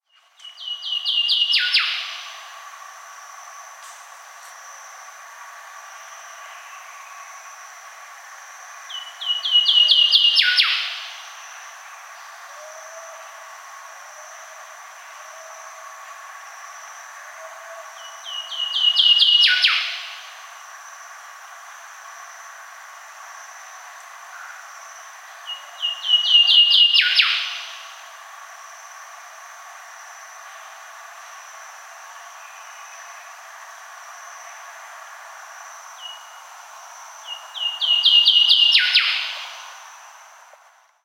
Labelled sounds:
Mangrove Whistler (Pachycephala cinerea)
- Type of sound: song
- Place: Ban Bang Pat Mangroves, Sri Phang Nga Province, Thailand
- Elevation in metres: 10
- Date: 2014-05-15 16:30